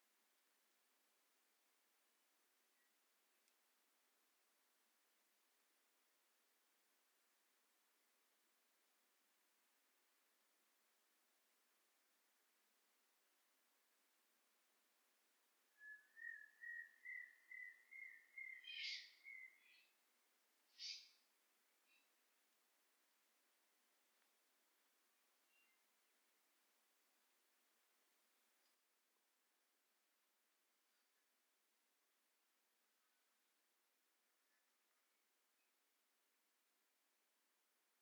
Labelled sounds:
Golden Pheasant (Chrysolophus pictus)
- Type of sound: call